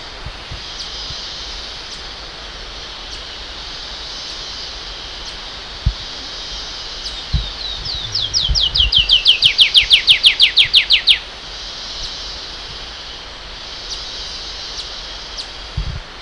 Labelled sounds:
Buff-rumped Warbler (Myiothlypis fulvicauda)